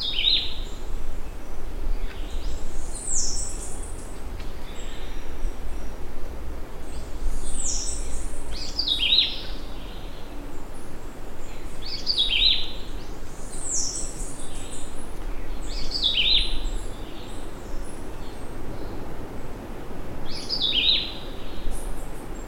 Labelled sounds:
Puerto Rican Vireo (Vireo latimeri)
- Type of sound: song